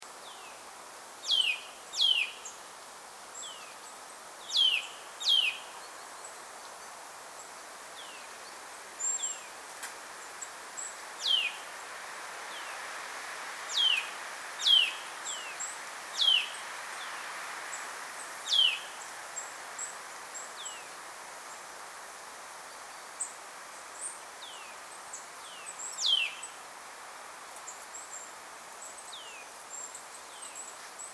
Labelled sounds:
Eurasian Nuthatch (Sitta europaea)
- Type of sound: call
- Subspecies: caesia
- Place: Oostermaet, Lettele, Overijssel, Netherlands
- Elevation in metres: 10
- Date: 2014-01-17 11:15
- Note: Bird calling from mid-level in a large tree. Recorded with internal microphone of Edirol R09-HR